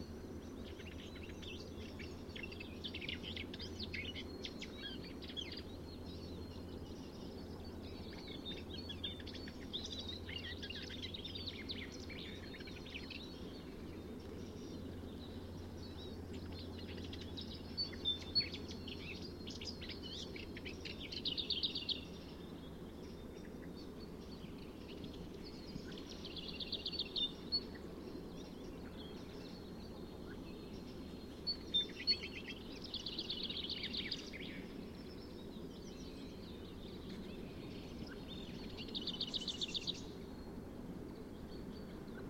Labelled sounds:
Lesser Whitethroat (Curruca curruca)
- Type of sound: song